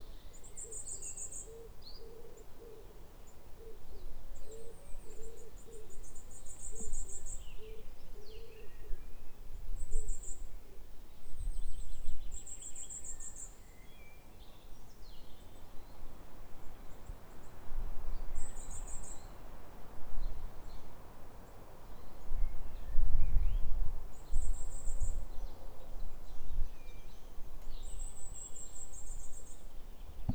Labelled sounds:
Goldcrest (Regulus regulus)
- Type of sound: call
- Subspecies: inermis
- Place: Pau Velho, Praia da Vitória, Azores, Portugal
- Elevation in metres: 440
- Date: 2022-05-19 19:31